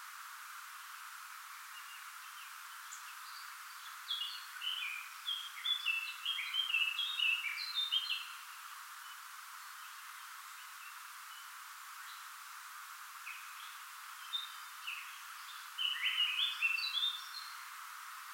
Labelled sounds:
Eurasian Blackcap (Sylvia atricapilla)
- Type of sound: song